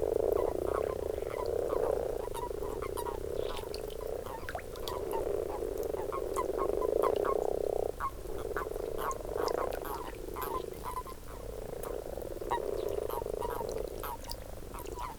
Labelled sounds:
Common Frog (Rana temporaria)
- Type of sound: advertisement call